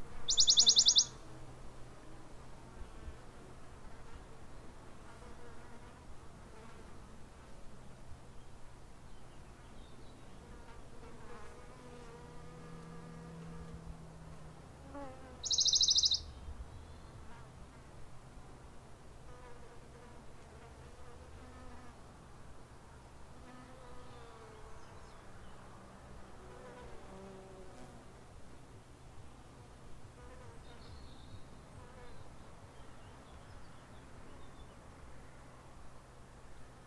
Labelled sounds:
Western Bonelli's Warbler (Phylloscopus bonelli)
- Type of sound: song